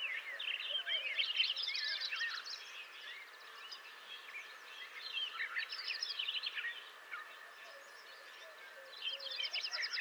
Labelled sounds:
Lincoln's Sparrow (Melospiza lincolnii)